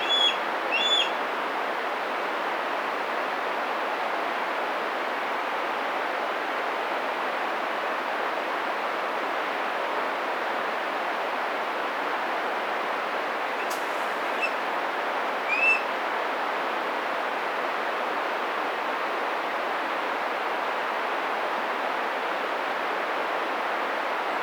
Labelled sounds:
Harris's Hawk (Parabuteo unicinctus)